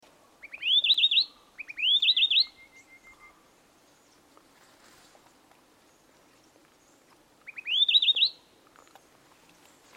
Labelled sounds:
Mishmi Wren-Babbler (Spelaeornis badeigularis)
- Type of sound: call, song
- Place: Near Hunli, Mishmi Hills, Arunachal Pradesh, India
- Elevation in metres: 1700
- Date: 2019-04-09 12:00